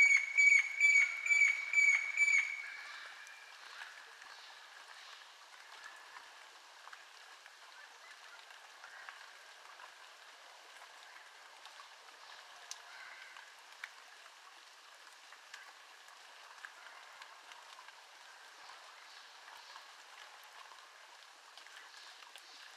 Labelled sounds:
Eared Quetzal (Euptilotis neoxenus)
- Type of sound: song